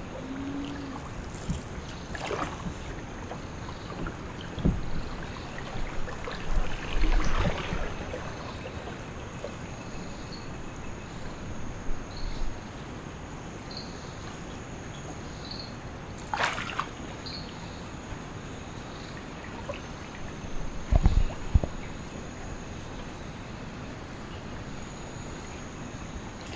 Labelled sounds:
Rufous Fishing Owl (Scotopelia ussheri)
- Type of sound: song